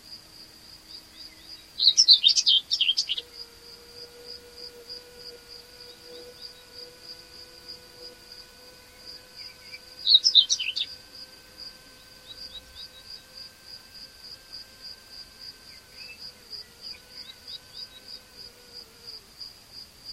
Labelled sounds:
Common Whitethroat (Curruca communis)
- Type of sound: song